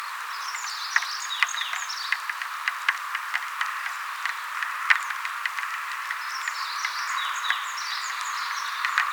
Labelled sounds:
Olive-backed Pipit (Anthus hodgsoni)
- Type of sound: song
- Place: Baikal Ringing Station, Tankhoy, Irkutsk, Russian Federation
- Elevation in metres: 440
- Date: 2018-05-24 08:11